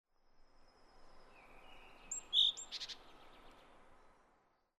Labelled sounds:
Great Tit (Parus major)
- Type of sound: call
- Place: Dojlidy Ponds, Białystok, Podlaskie Voivodeship, Poland
- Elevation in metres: 140
- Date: 2017-04-23 08:30
- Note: habitat: urban forest This call contains a syllable that reminds chaffinch rain call